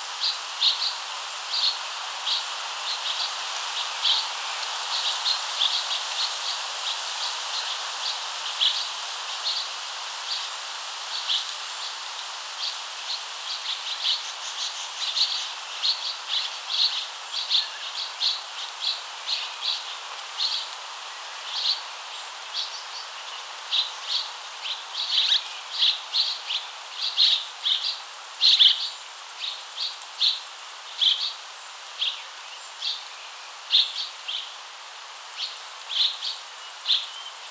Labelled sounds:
Red-rumped Swallow (Cecropis daurica)